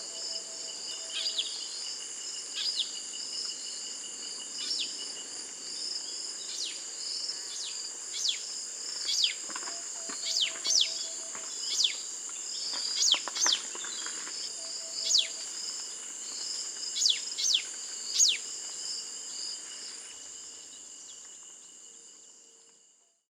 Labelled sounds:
Reichenbach's Sunbird (Anabathmis reichenbachii)
- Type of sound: call